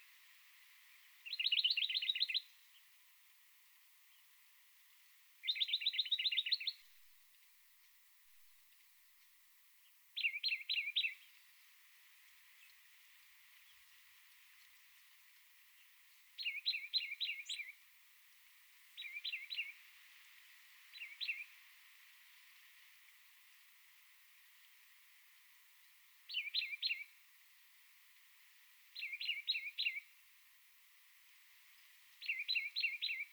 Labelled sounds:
Oak Titmouse (Baeolophus inornatus)
- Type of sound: song